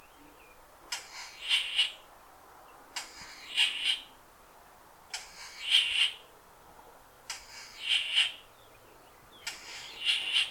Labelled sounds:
Southern Boubou (Laniarius ferrugineus)
- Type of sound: call
- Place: Overstrand Local Municipality, Overberg District Municipality, Western Cape, South Africa
- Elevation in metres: 240
- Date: 2020-03-04 11:00
- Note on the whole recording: - Rode Video Mic ME on iPhone - Noisereduction